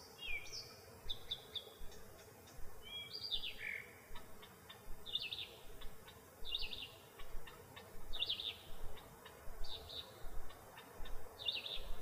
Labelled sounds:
Blyth's Reed Warbler (Acrocephalus dumetorum)
- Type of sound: song